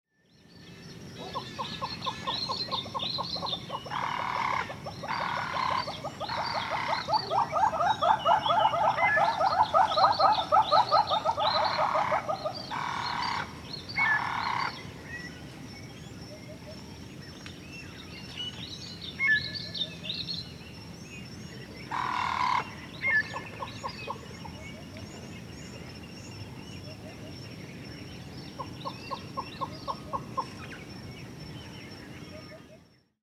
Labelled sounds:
Southern Yellow-billed Hornbill (Tockus leucomelas)
- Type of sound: duet, song
- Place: Manyeleti Game Reserve, South Africa
- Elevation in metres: 360
- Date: 2023-09-01 07:30